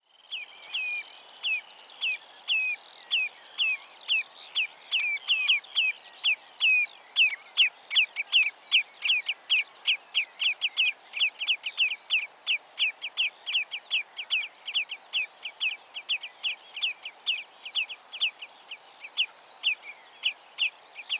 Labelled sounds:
Common Redshank (Tringa totanus)
- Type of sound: alarm call
- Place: Coastal meadows near Põgari-Sassi, Estonia
- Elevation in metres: 0
- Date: 2021-06-04 08:00
- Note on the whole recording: Alarming pair. HPF